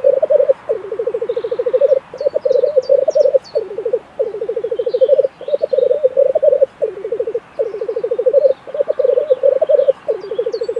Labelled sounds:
Black Grouse (Lyrurus tetrix)
- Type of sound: song